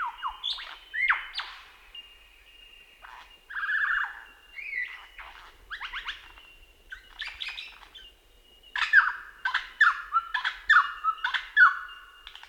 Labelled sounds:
Superb Lyrebird (Menura novaehollandiae)
- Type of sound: song